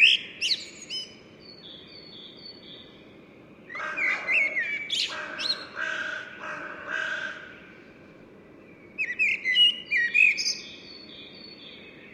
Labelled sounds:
Common Blackbird (Turdus merula)
- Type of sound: song